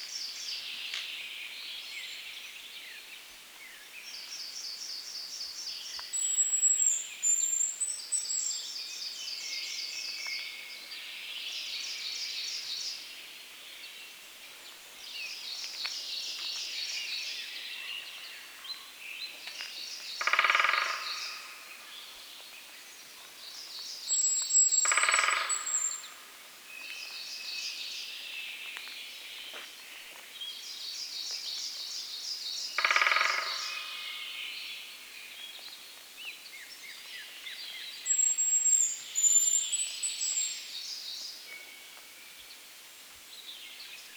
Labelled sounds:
Hazel Grouse (Tetrastes bonasia)
- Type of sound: song